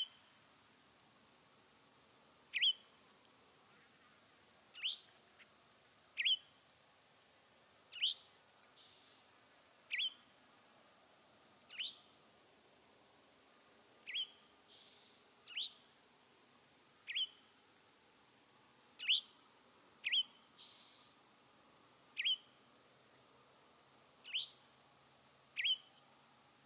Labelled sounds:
Grey Vireo (Vireo vicinior)